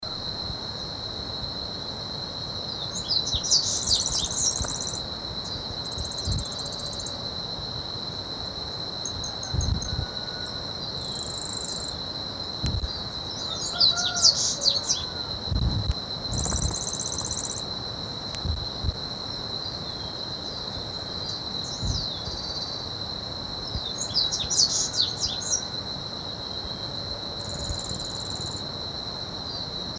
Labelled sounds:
Yellow-faced Grassquit (Tiaris olivaceus)
- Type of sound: song
- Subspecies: pusilla
- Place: Imbabura: Hda La Florida, Ecuador
- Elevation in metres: 2000
- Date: 1994-03-27